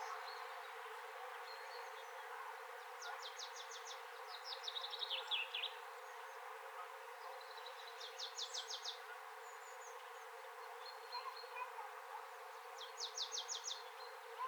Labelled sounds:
Marsh Tit (Poecile palustris)
- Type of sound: song